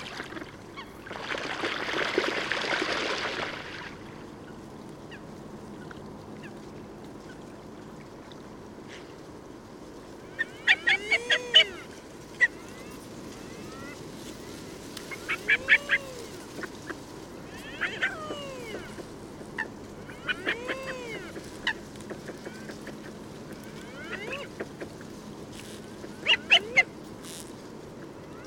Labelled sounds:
Common Pochard (Aythya ferina)